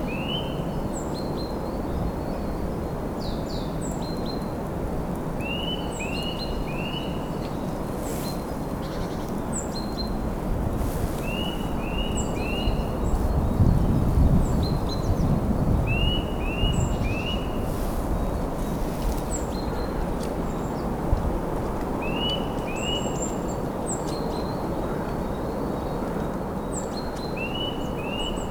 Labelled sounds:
Eurasian Nuthatch (Sitta europaea)
- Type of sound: call